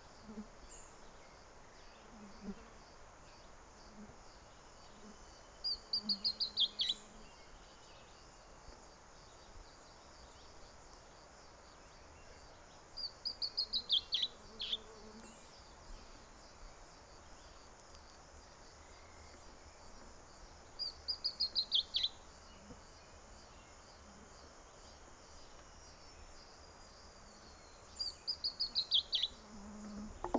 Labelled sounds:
Bertoni's Antbird (Drymophila rubricollis)
- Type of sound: song